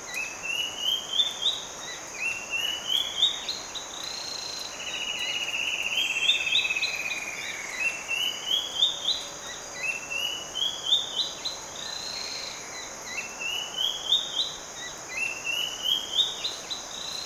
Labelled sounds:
Grey-throated Leaftosser (Sclerurus albigularis)
- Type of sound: song